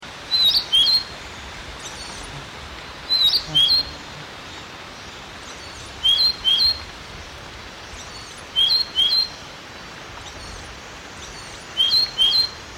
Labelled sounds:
Orange-bellied Euphonia (Euphonia xanthogaster)
- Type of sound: call
- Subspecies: ruficeps
- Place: Serranías Beu & Chepete, Pilón Lajas Biosphere R., La Paz, Bolivia
- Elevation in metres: 750
- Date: 1998-09-25 11:02